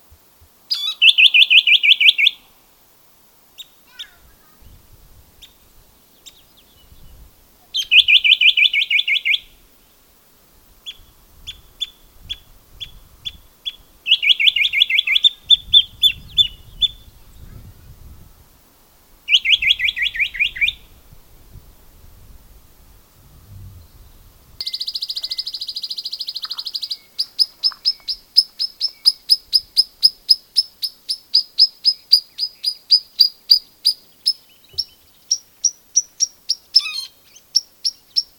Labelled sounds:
Western Rock Nuthatch (Sitta neumayer)